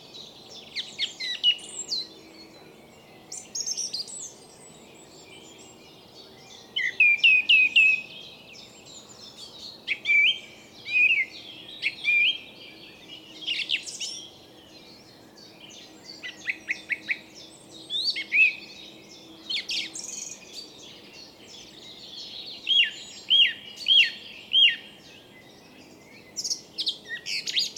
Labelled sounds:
Song Thrush (Turdus philomelos)
- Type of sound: song